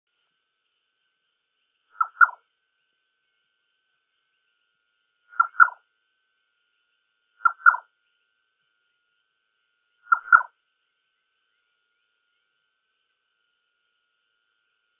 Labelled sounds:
Philippine Nightjar (Caprimulgus manillensis)
- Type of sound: song
- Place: Twin Lakes, Negros Oriental, Central Visayas, Philippines
- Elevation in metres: 900
- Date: 2014-04-11 18:30